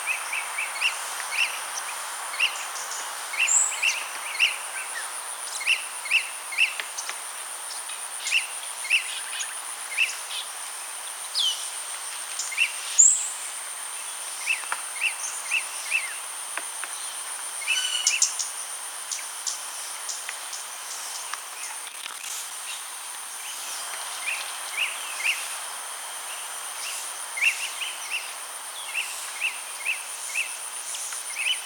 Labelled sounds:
Blue-throated Bee-eater (Merops viridis)
- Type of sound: flight call
- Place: Singapore Botanic Gardens, Singapore
- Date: 2021-10-18 07:24